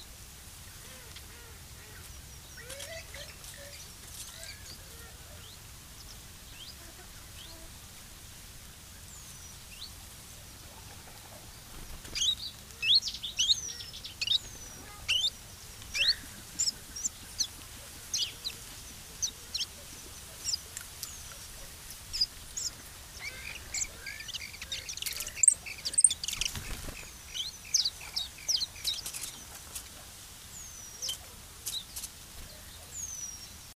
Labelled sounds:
Common Chiffchaff (Phylloscopus collybita)